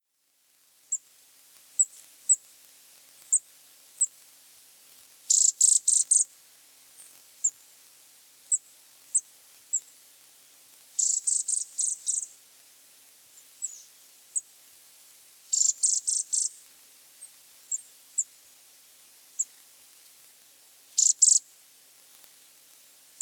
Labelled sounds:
Grey Crested Tit (Lophophanes dichrous)
- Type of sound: call
- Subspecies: dichrous
- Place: Ghorepani, western region, Nepal
- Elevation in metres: 2900
- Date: 1987-01-05 11:30